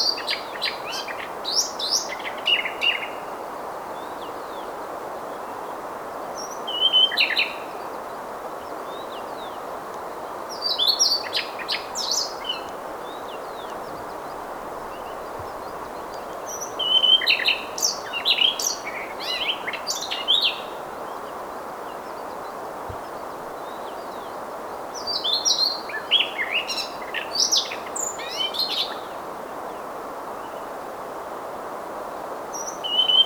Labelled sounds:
Siberian Rubythroat (Calliope calliope)
- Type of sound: song